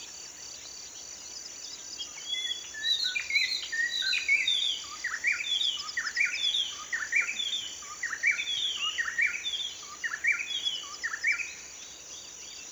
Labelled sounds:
White-browed Robin-Chat (Cossypha heuglini)
- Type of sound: call
- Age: adult
- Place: uMziki Chalets, Zululand District Municipality, KwaZulu-Natal, South Africa
- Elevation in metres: 190
- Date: 2023-04-08 07:30